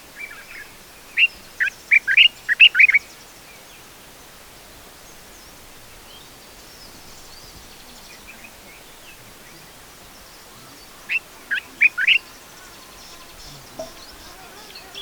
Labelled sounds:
Dark-capped Bulbul (Pycnonotus tricolor)
- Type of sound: song